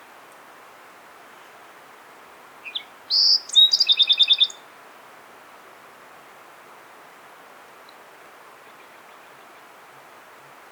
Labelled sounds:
Thick-billed Fox Sparrow (Passerella megarhyncha)
- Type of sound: song
- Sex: male
- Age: adult
- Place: Big Pine Canyon, Inyo County, California, United States
- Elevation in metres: 2300
- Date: 2022-04-25 09:30